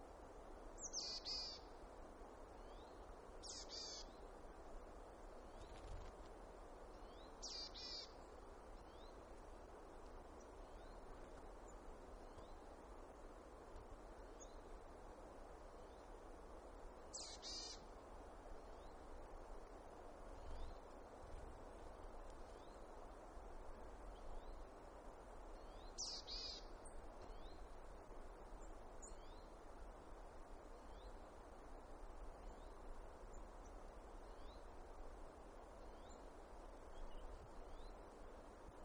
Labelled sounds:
Boreal Chickadee (Poecile hudsonicus)
- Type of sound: call